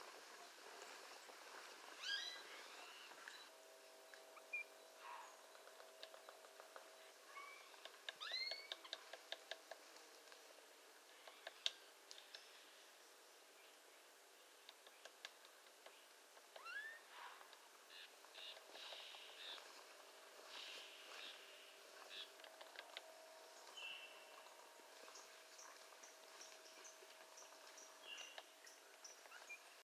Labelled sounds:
Eared Quetzal (Euptilotis neoxenus)
- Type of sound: call